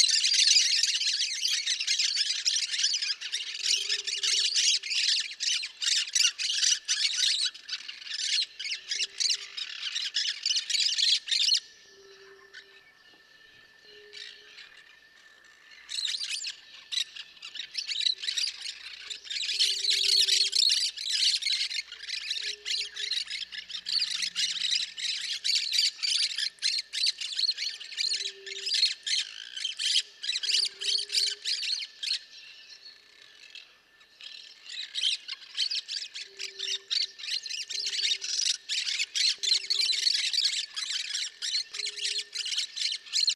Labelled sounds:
Cliff Parakeet (Myiopsitta luchsi)
- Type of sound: call